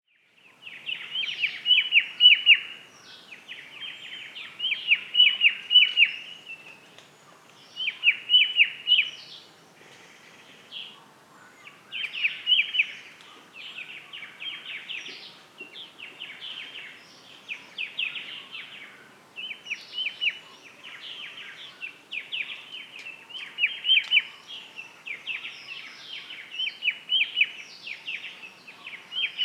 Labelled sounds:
Himalayan Shrike-babbler (Pteruthius ripleyi)
- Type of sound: song
- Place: Shivapuri National Park, Kathmandu, Bagmati Province, Nepal
- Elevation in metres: 2400
- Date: 2023-03-14 10:00